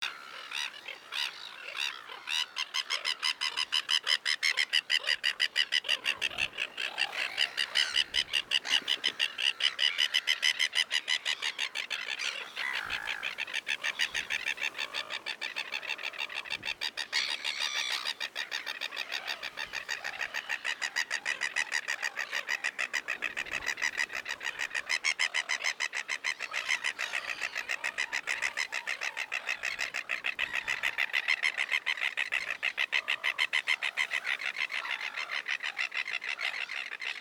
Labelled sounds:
Silver Gull (Chroicocephalus novaehollandiae)
- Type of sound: accouplement
- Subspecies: scopulinus
- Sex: female, male
- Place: Harington Point, Dunedin City, Otago, New Zealand
- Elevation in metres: 70
- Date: 2013-10-11 14:30